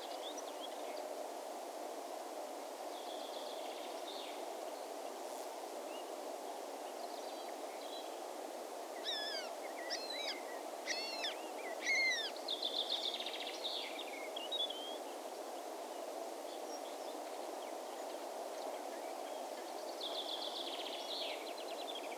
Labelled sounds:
Montagu's Harrier (Circus pygargus)
- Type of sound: call